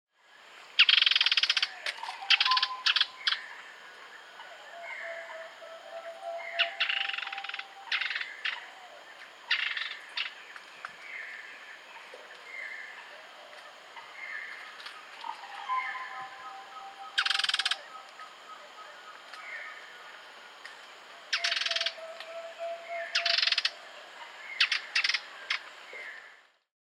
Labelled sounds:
Coraya Wren (Pheugopedius coraya)
- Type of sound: call
- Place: Mozeskreek area, W Suriname, Suriname
- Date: 2014-03-14 10:00